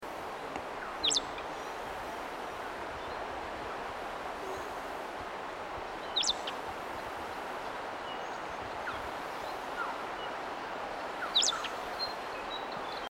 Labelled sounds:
Papuan Grassbird (Cincloramphus macrurus)
- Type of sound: call
- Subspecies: macrurus
- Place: "Ambua Lodge" area, Southern Highlands Province, Papua New Guinea
- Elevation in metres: 2740
- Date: 1996-08-13